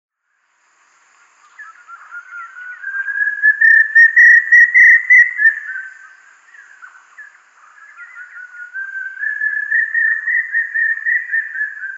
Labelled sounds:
Common Hawk-Cuckoo (Hierococcyx varius)
- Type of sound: call
- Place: Thattekad, Ernakulam County, Kerala, India
- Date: 2017-04-11 18:30